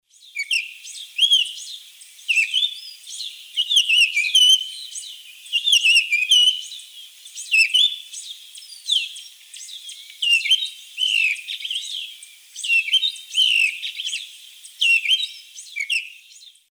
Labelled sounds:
Great Thrush (Turdus fuscater)
- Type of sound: song
- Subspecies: quindio
- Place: Napo: upper Cordillera de los Huacamayos, Ecuador
- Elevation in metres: 2250
- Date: 1997-01-08